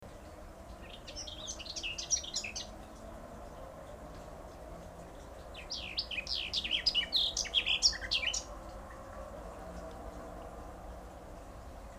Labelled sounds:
Garden Warbler (Sylvia borin)
- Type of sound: song
- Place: Spielberg bei Knittelfeld, Styria, Austria
- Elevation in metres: 659
- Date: 2014-06-02 10:15